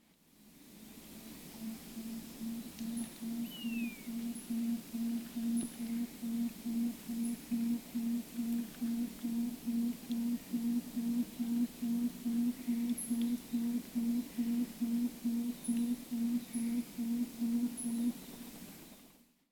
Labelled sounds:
Tawny Frogmouth (Podargus strigoides)
- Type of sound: song
- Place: Dharug National Park (near Gunderman), New South Wales, Australia
- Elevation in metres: 220
- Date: 2013-10-22 02:00